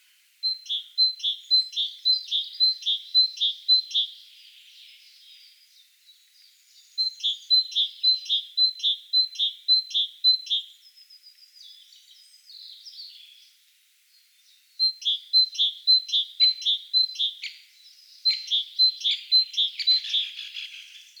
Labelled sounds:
Great Tit (Parus major)
- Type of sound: song
- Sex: male
- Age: adult
- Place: Frohnau, Berlin, north-eastern part, Germany
- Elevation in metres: 50
- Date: 2020-04-18 12:00
- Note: typical two-note song